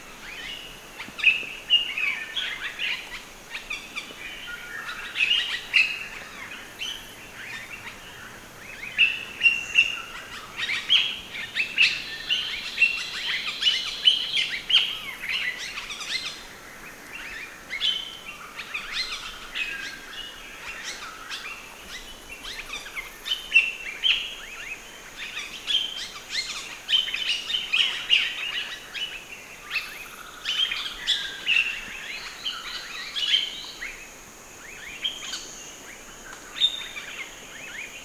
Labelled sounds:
Purple-headed Starling (Hylopsar purpureiceps)
- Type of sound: song
- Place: Budongo forest, Royal Mile, Bujenje (near Masindi), Masindi, Western Region, Uganda
- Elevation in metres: 1100
- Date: 2018-07-25 00:00